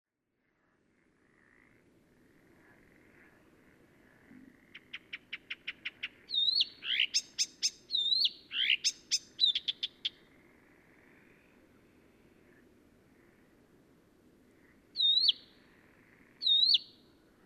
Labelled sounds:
Blyth's Reed Warbler (Acrocephalus dumetorum)
- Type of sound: song
- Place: Niewodnica Kościelna, Podlaskie Voivodeship, Poland
- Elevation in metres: 140
- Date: 2020-06-10 01:00